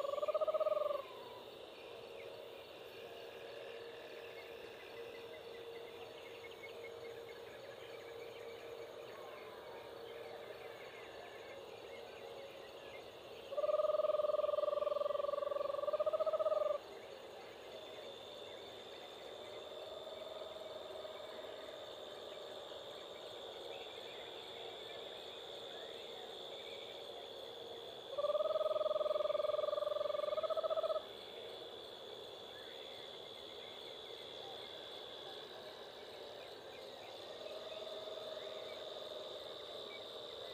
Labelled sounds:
Eastern Screech Owl (Megascops asio)
- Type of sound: song